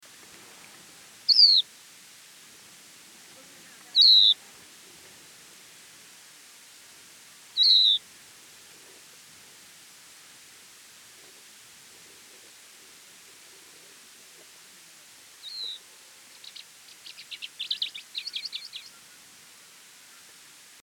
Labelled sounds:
Red-capped Lark (Calandrella cinerea)
- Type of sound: call
- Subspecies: cinerea
- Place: Wakkerstroom "Lark Loop", Pixley Ka Seme Local Municipality, Eastvaal District Council, Mpumalanga, South Africa
- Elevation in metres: 1900
- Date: 2019-11-04 12:06